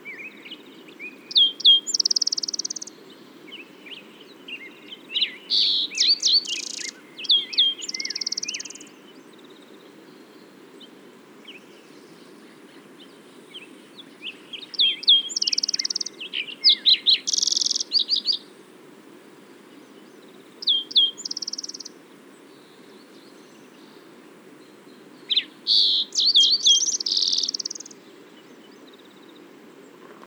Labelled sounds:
Green-tailed Towhee (Pipilo chlorurus)
- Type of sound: song